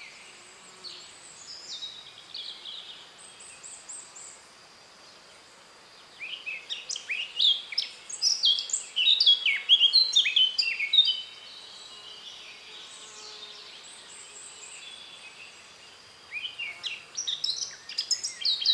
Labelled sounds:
Eurasian Blackcap (Sylvia atricapilla)
- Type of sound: song